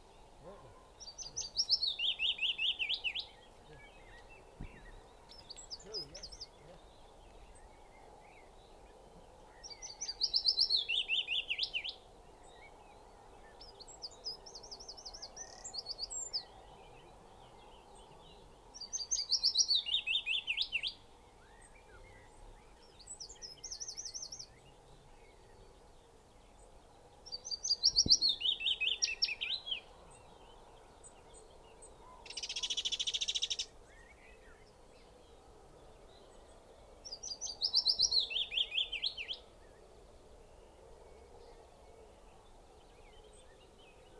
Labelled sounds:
Willow Warbler (Phylloscopus trochilus)
- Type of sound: song